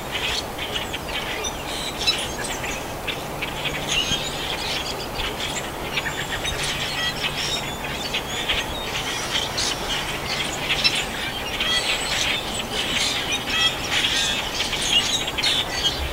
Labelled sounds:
Common Grackle (Quiscalus quiscula)
- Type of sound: call